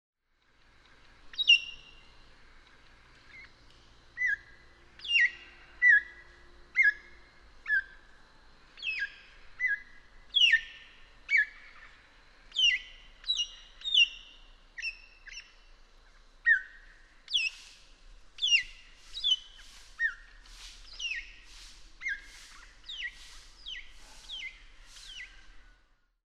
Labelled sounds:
Greater Vasa Parrot (Coracopsis vasa)
- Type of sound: call
- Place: Ankarafantsika NP, Mahajanga, Madagascar
- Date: 2012-10-10 05:30